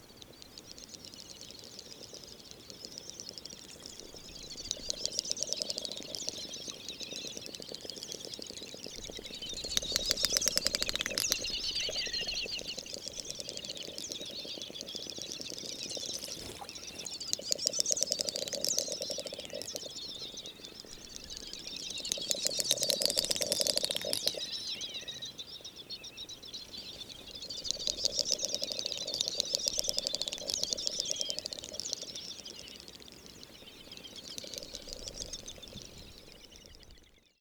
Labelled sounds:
Great Snipe (Gallinago media)
- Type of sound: song